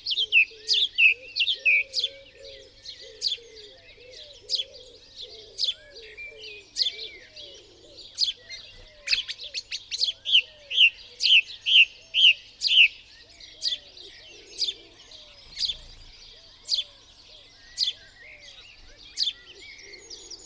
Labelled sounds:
Song Thrush (Turdus philomelos)
- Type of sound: song